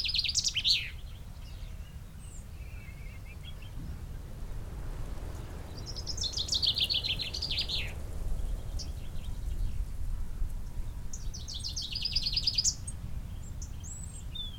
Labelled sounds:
Common Chaffinch (Fringilla coelebs)
- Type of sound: song